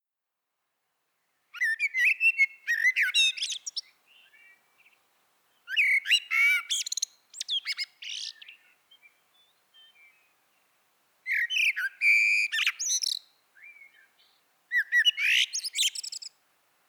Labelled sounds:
Common Blackbird (Turdus merula)
- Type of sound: song
- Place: Essen-Werden, Ruhrgebiet, Nordrhein-Westfalen, Germany
- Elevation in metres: 110
- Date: 2018-03-10 05:13